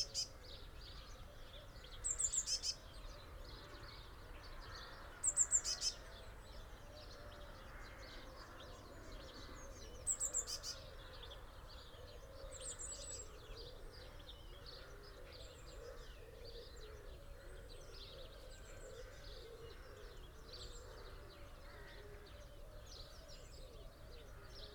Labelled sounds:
Rook (Corvus frugilegus)